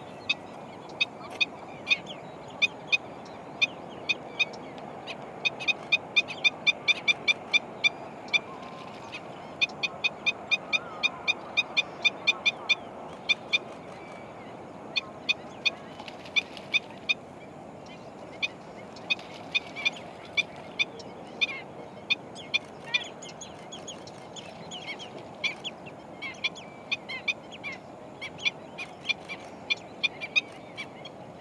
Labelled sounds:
Black-winged Stilt (Himantopus himantopus)
- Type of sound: alarm call